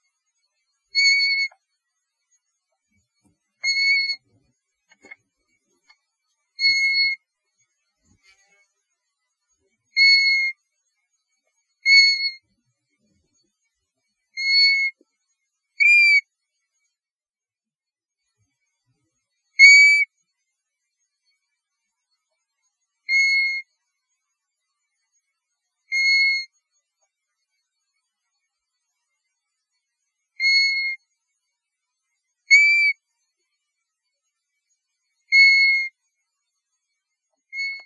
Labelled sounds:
European Golden Plover (Pluvialis apricaria)
- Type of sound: call